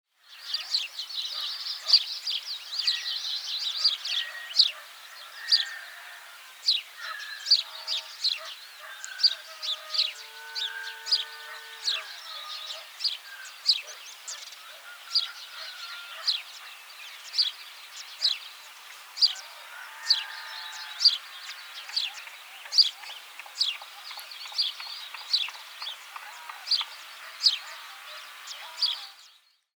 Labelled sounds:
Spanish Sparrow (Passer hispaniolensis)
- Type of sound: call
- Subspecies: hispaniolensis
- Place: Oued Massa, Morocco
- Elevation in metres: 4
- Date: 2014-03-01 8:00